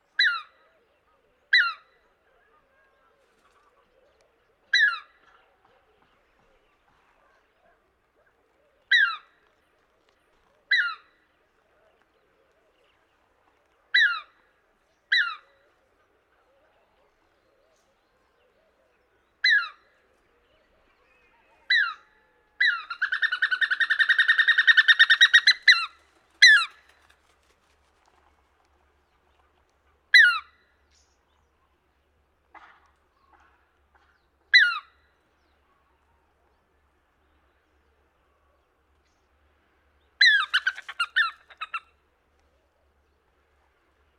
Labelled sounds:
Hemprich's Hornbill (Lophoceros hemprichii)
- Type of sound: call